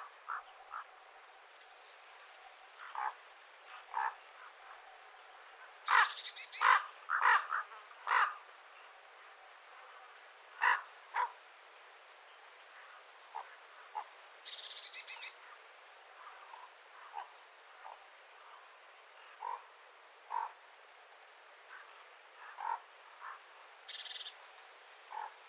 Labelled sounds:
Yellowhammer (Emberiza citrinella)
- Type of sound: song